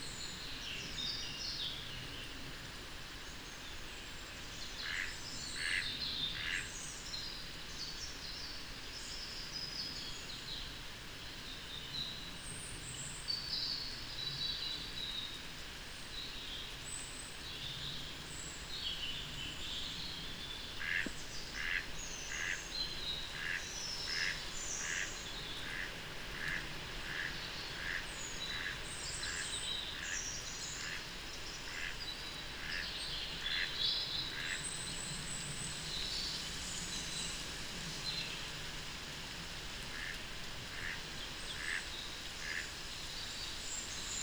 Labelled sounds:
Mallard (Anas platyrhynchos)
- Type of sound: alarm call